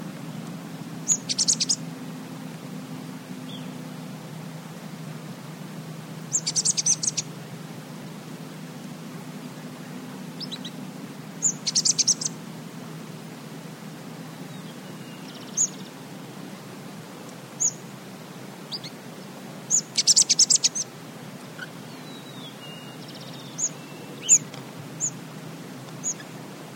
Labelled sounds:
Tamarugo Conebill (Conirostrum tamarugense)